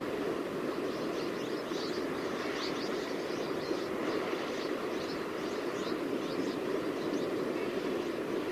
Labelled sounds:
Twite (Linaria flavirostris)
- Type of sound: call
- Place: Landsort, Sweden
- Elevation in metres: 75
- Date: 2012-10-22
- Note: A flock of 42 birds migrating. Quite distant and rather high up